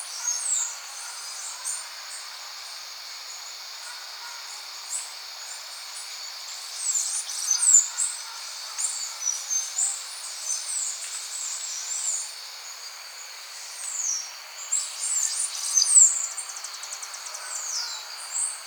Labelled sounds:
Bananaquit (Coereba flaveola)
- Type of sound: song